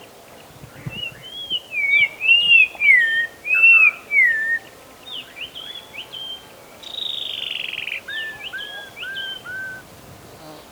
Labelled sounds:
Black-crowned Tchagra (Tchagra senegalus)
- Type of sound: song
- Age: adult
- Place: Gwassi South (near Magunga), Gwassi, Homa Bay County, Kenya
- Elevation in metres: 1200
- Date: 2023-06-02 07:00